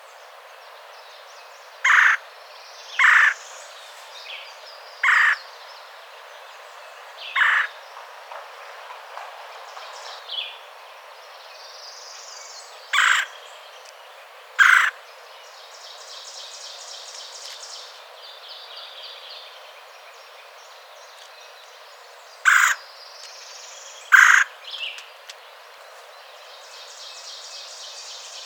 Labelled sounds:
Red-bellied Woodpecker (Melanerpes carolinus)
- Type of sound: call